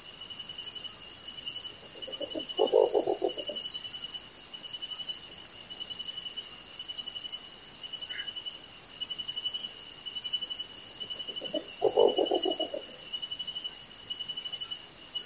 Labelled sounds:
Rusty-barred Owl (Strix hylophila)
- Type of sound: song
- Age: adult
- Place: Ruta Nacional 101, entre A. Ñandú y A. Central, Parque Nacional Iguazú, Misiones, Argentina
- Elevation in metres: 260
- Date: 2019-03-04 20:30
- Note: Individuo vocalizando en aparente estado de estrés, después de expulsar a un individuo de Strix virgata del territorio donde vocalizaban ambas especies, borde de selva, en estrato bajo